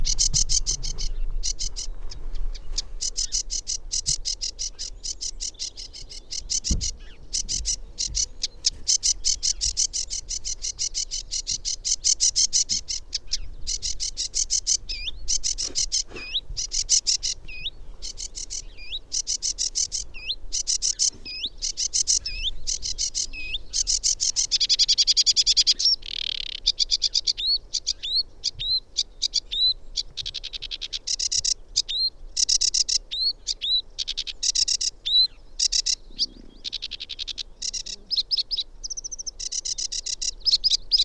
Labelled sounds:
Sedge Warbler (Acrocephalus schoenobaenus)
- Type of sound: imitation, song
- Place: Derrynafinnia, County Cork, Ireland
- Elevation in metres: 10
- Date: 2021-05-02 20:00